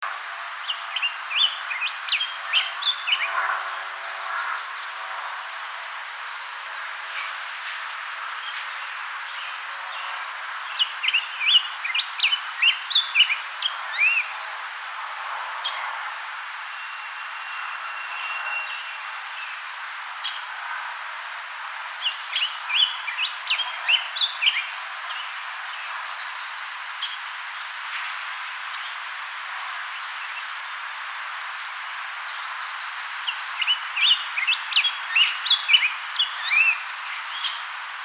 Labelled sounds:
Black-headed Grosbeak (Pheucticus melanocephalus)
- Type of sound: song
- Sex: male
- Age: adult
- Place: 2310 North Wygant Street, North Portland, Multnomah County, Oregon, United States
- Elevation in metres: 60
- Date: 2019-05-02 08:08